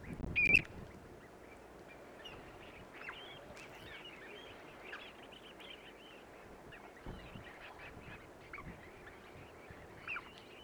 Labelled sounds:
Dunlin (Calidris alpina)